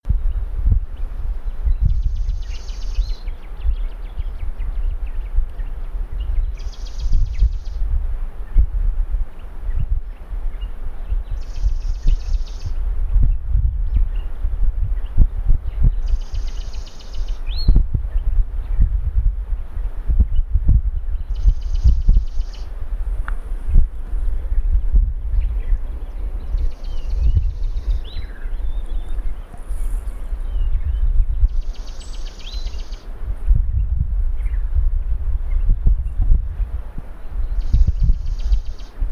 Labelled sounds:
Cinnamon Bracken Warbler (Bradypterus cinnamomeus)
- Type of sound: song
- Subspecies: mildbreadi
- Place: Rwenzori Mountains, Western Region, Uganda
- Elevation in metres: 2600
- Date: 2023-06-29 15:00